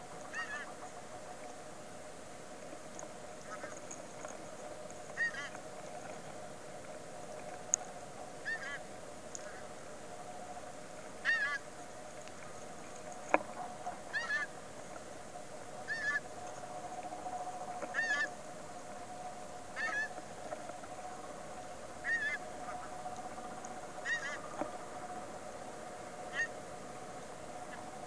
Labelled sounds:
Pink-footed Goose (Anser brachyrhynchus)
- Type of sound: flight call
- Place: Ireland, Cork, County Cork
- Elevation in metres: 0
- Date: 2021-10-06 04:00
- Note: nocmig recording of 2 birds at Lissagriffin